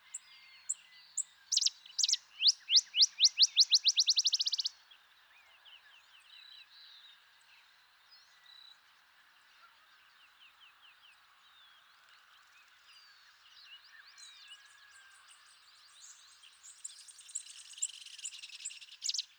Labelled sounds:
Botteri's Sparrow (Peucaea botterii)
- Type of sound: song